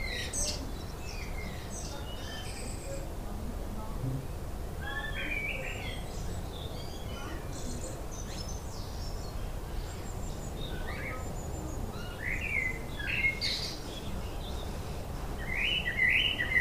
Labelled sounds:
Common Blackbird (Turdus merula)
- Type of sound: song